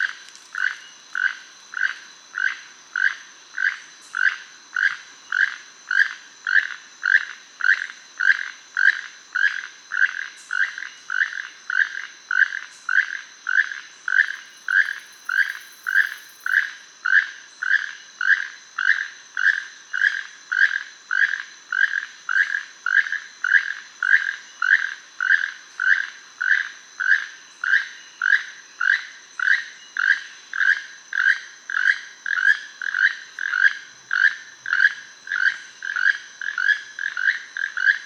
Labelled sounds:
Keel-billed Toucan (Ramphastos sulfuratus)
- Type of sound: song